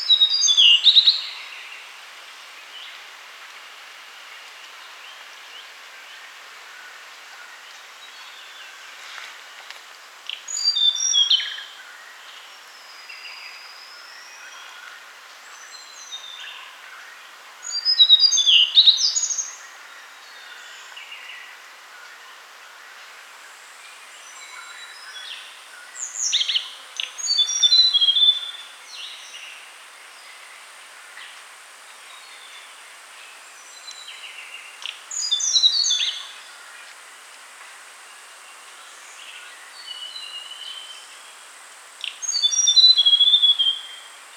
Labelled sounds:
Blue-throated Blue Flycatcher (Cyornis rubeculoides)
- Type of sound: song